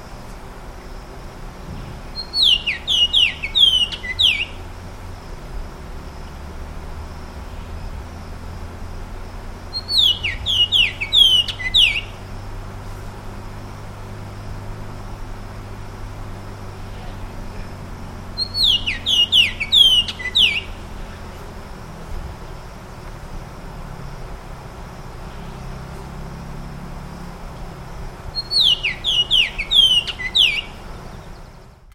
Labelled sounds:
Bahama Oriole (Icterus northropi)
- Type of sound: song